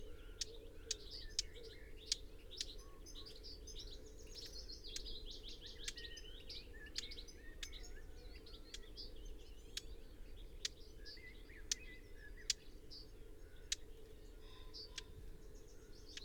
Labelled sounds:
Lesser Whitethroat (Curruca curruca)
- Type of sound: call
- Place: Ryedale District (near West Lutton), North Yorkshire, England, United Kingdom
- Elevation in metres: 100
- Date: 2016-05-08 06:27